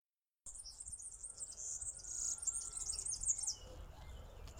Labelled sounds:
European Serin (Serinus serinus)
- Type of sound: song
- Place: Baix Ebre (near L'Ampolla), Tarragona, Catalunya, Spain
- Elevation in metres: 30
- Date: 2020-10-10 12:00
- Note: mobile phone recording